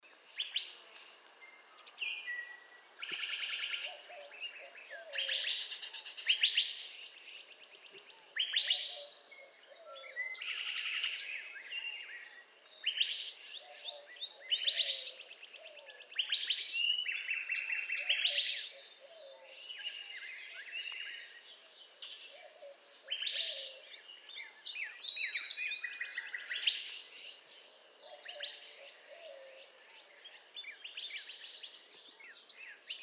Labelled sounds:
Curve-billed Thrasher (Toxostoma curvirostre)
- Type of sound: call
- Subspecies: maculatum
- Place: Arroyo Uvalama, Álamos, Sonora, Mexico
- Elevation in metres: 400
- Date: 2018-07-19 06:27